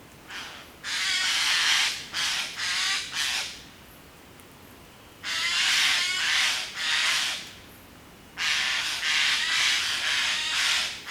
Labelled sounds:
Eurasian Jay (Garrulus glandarius)
- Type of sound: call
- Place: Horná Potôň, Dunajská Streda District, Trnava Region, Slovakia
- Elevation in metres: 119
- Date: 2016-09-14 19:30
- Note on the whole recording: no filtering